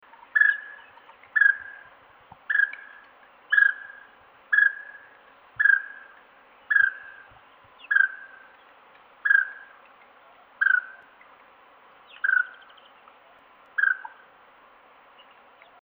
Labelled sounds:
Yellow-fronted Tinkerbird (Pogoniulus chrysoconus)
- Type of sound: call?
- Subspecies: xanthostictus
- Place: Harenna Forest, Bale Mnts, Ethiopia
- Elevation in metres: 2400
- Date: 2015-12-16